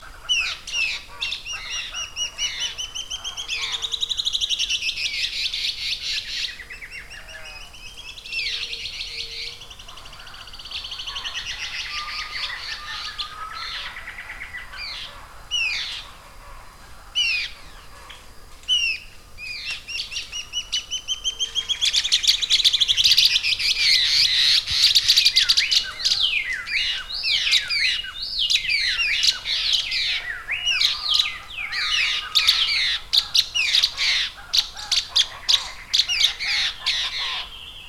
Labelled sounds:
Band-tailed Antbird (Hypocnemoides maculicauda)
- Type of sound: call, song
- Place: Pantanal, Pixaim area, Mato Grosso, Brazil
- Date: 2005-07-31 08:15
- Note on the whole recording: ID certainty 100%. (Archiv. tape 378 side B track 35 seq. A)